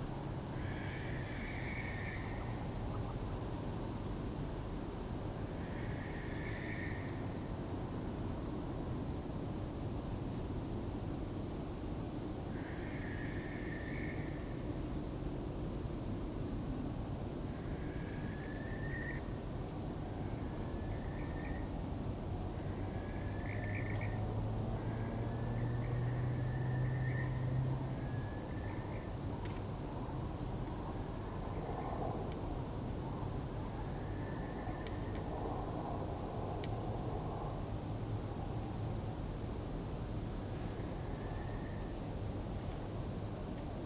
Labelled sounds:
Western Barn Owl (Tyto alba)
- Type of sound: flight call